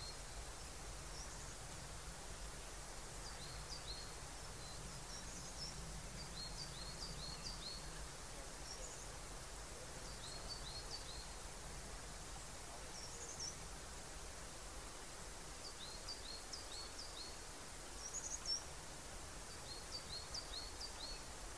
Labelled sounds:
Coal Tit (Periparus ater)